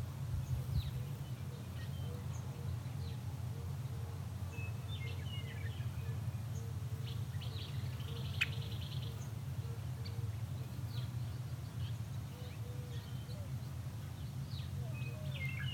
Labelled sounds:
Western Meadowlark (Sturnella neglecta)
- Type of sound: song